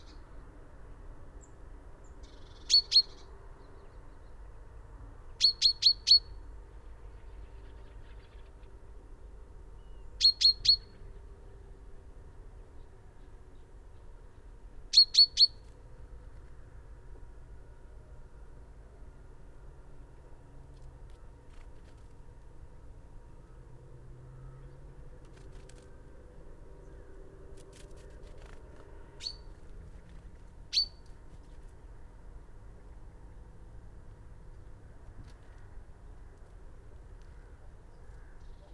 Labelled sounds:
Common Chaffinch (Fringilla coelebs)
- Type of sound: call
- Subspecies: coelebs
- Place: Ryedale District, (near Helperthorpe), North Yorkshire, England, United Kingdom
- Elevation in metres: 80
- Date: 2019-12-27 09:13